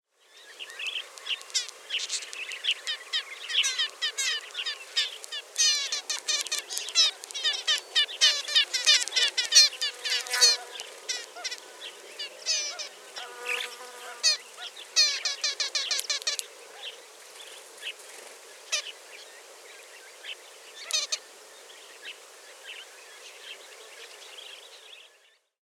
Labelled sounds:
White-fronted Chat (Epthianura albifrons)
- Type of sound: call
- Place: Peery Lake, Paroo Darling NP, New South Wales, Australia
- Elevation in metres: 80
- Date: 2020-08-30 08:30
- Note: Calls along with soft clicking/tapping sounds - not sure whether this is the bill or feathers making this noise, seems to be a common sound when groups are flying &/or interacting